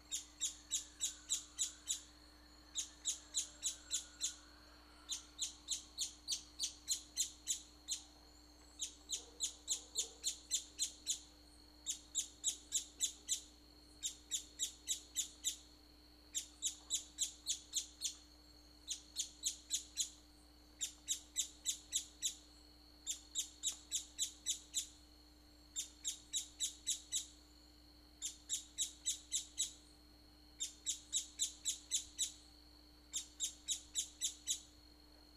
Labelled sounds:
Streak-capped Treehunter (Thripadectes virgaticeps)
- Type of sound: call